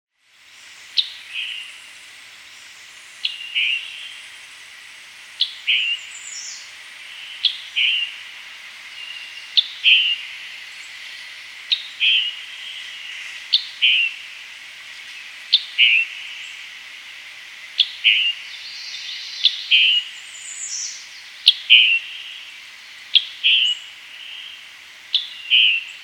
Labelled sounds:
Scarlet Tanager (Piranga olivacea)
- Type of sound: call, song
- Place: Yellow River State Forest, Allamakee Co, Iowa, United States
- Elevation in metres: 240
- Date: 2011-05-22 15:05